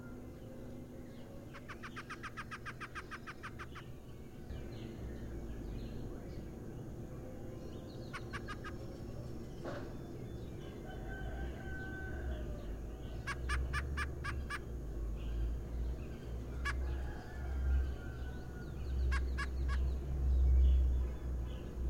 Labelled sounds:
Clay-colored Thrush (Turdus grayi)
- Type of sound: call
- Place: Minatitlán, Minatitlán, Veracruz, Mexico
- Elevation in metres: 30
- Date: 2015-05-16 07:30